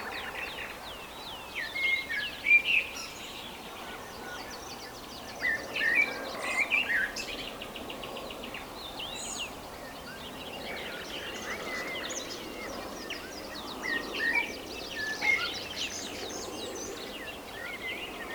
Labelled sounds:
Common Blackbird (Turdus merula)
- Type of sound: song